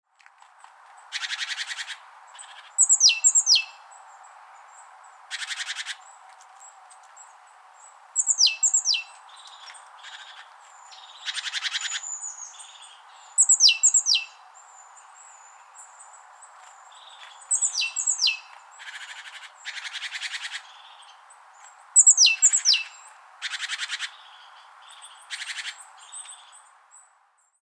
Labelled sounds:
Great Tit (Parus major)
- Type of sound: call
- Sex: female
- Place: Mława (near Mlawa), Mława County, Masovian Voivodeship, Poland
- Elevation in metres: 160
- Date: 2014-01-04 12:00
- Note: Male in the background. In mixed forest